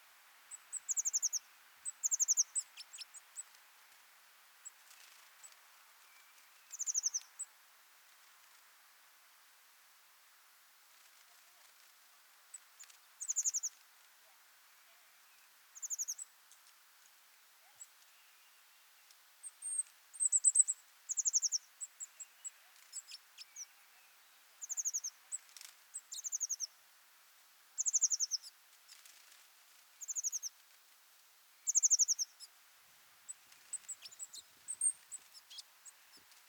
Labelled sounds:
Eurasian Blue Tit (Cyanistes caeruleus)